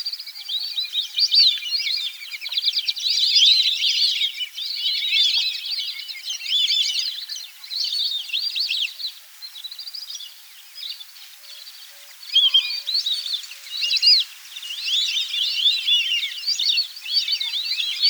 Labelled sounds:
White-faced Whistling Duck (Dendrocygna viduata)
- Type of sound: call